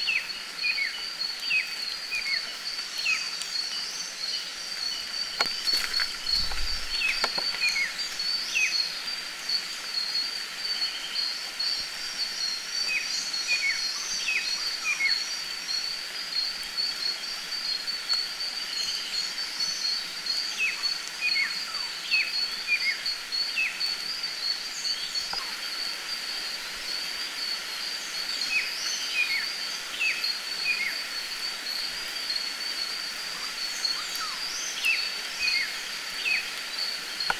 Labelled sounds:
Red-crowned Ant Tanager (Habia rubica)
- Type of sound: song